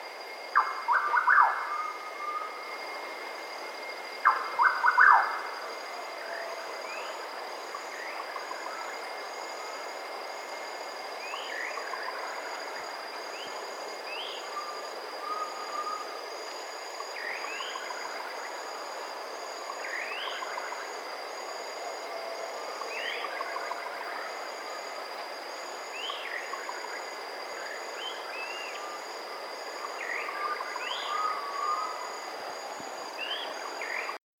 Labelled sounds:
Pauraque (Nyctidromus albicollis)
- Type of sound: song
- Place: Pousada do Parque, Chapada dos Guimares, Mato Grosso, Brazil
- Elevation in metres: 700
- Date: 2019-09-28 05:30